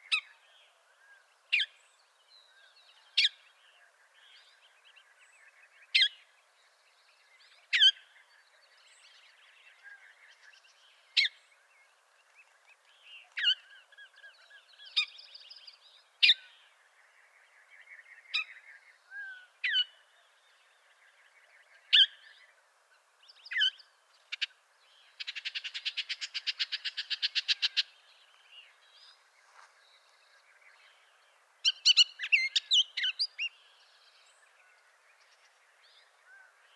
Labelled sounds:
Bullock's Oriole (Icterus bullockii)
- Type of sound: dawn calling